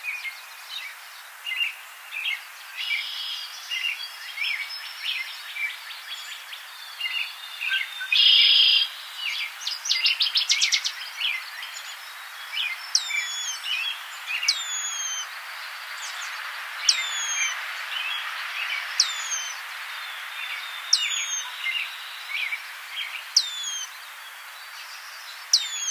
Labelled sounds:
Northern Waterthrush (Parkesia noveboracensis)
- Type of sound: song